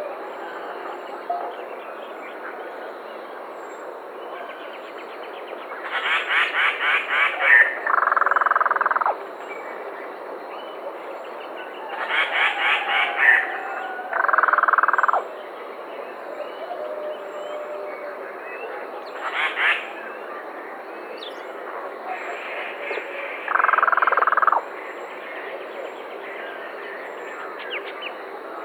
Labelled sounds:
Grey Treepie (Dendrocitta formosae)
- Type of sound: call